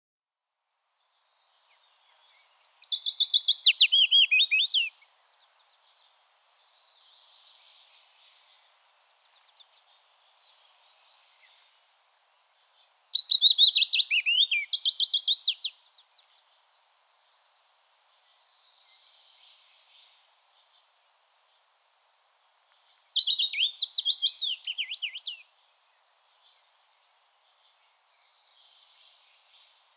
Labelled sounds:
Willow Warbler (Phylloscopus trochilus)
- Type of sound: song
- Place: Ludvika Municipality, Dalarna County, Sweden
- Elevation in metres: 320
- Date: 2022-05-27 10:00